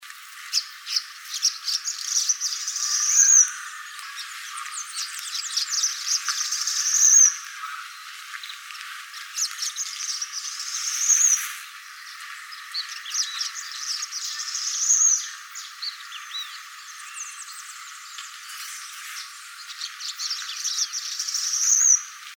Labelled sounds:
Blue-and-white Swallow (Pygochelidon cyanoleuca)
- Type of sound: song
- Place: Piamonte, Piamonte, Cauca, Colombia
- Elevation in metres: 320
- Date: 2021-06-09 06:00